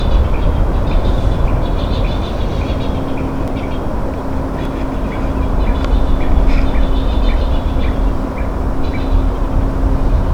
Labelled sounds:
Snares Snipe (Coenocorypha huegeli)
- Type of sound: call
- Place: Stewart Island, Southland District, Southland, New Zealand
- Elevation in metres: 20
- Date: 2015-11-27 00:00